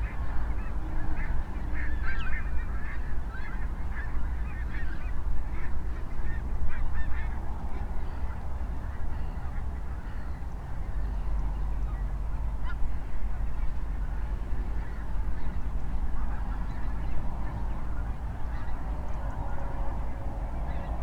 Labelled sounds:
Pink-footed Goose (Anser brachyrhynchus)